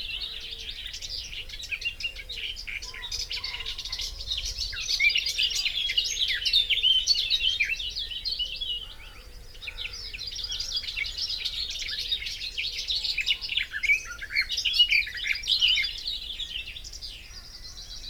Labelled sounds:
Garden Warbler (Sylvia borin)
- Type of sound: song